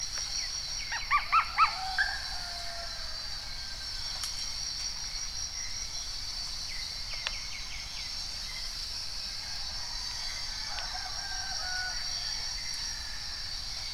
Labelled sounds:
Short-tailed Nighthawk (Lurocalis semitorquatus)
- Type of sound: song
- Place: Casa Maria, Carabobo, Venezuela
- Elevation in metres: 700
- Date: 2002-08-08 05:00
- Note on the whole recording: ID certainty 100%. (Archiv. tape 159 side B track 29 seq. A)